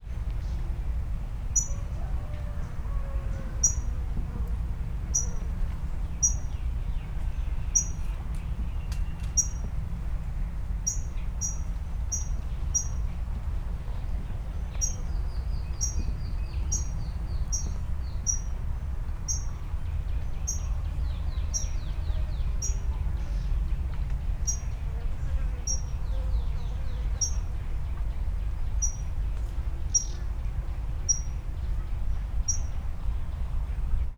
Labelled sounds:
Pale-legged Leaf Warbler (Phylloscopus tenellipes)
- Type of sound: call
- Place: Wat Preah Dak area, Siem Reap, Cambodia
- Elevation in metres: 30
- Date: 2012-01-23 10:28